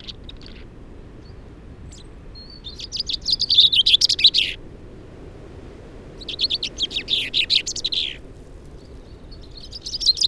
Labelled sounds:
Common Chaffinch (Fringilla coelebs)